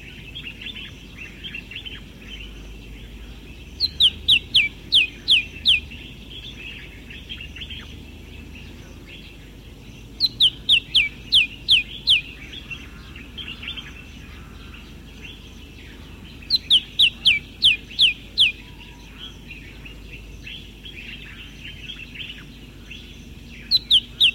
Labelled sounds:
Splendid Sunbird (Cinnyris coccinigastrus)
- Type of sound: song